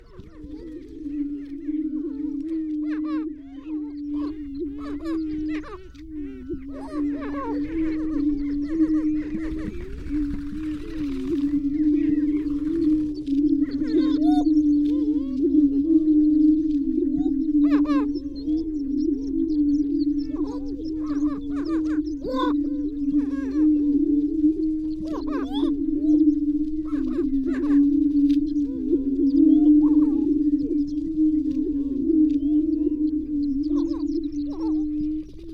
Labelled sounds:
Greater Prairie Chicken (Tympanuchus cupido)
- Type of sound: display
- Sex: male
- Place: Bledsoe Ranch (PRIVATE), Wray, Yuma County, Colorado, United States
- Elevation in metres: 1100
- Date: 2019-04-13 06:30